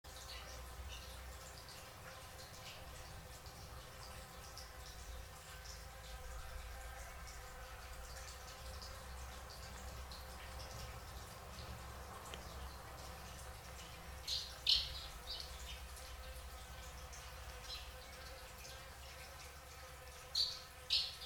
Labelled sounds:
Eurasian Crag Martin (Ptyonoprogne rupestris)
- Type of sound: call, flight call, song
- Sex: female, male
- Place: almonaster la real, huelva, andalucía, Spain
- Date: 2017-05-02
- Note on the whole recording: Gran colonia de la especie instalada en la iglesia de un pequeño pueblo de la sierra rodeado de bosques